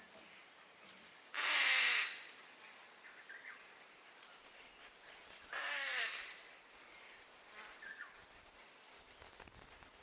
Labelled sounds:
Marquesan Imperial Pigeon (Ducula galeata)
- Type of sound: call
- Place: Hatiheu, Nukuhiva, Marqesas Is., French Polynesia, France
- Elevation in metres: 60
- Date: 2018-09-19 10:30